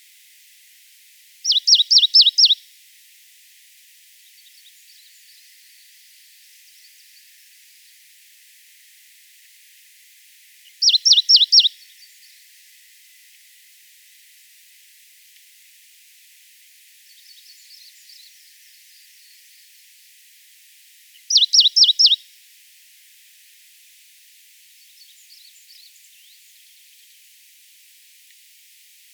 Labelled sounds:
Dusky Warbler (Phylloscopus fuscatus)
- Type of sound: song